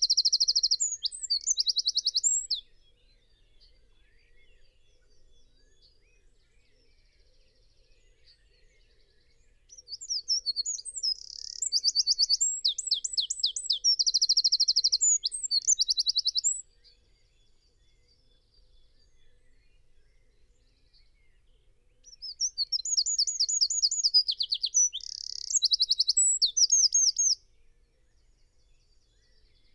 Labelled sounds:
Eurasian Wren (Troglodytes troglodytes)
- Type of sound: song